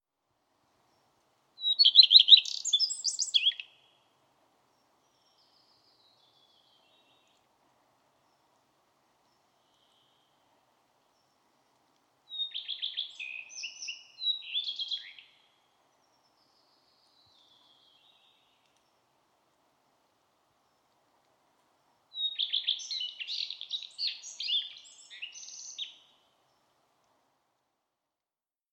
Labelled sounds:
Common Redstart (Phoenicurus phoenicurus)
- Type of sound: song
- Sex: male
- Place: Malå Municipality, Västerbottens län, Sweden
- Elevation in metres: 380
- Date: 2020-05-31 13:30